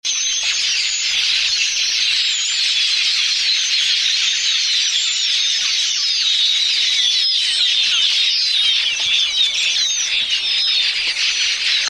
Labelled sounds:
Red-billed Quelea (Quelea quelea)
- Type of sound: call
- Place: Kruger NP, South Africa
- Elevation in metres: 300
- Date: 2009-12-24 9:50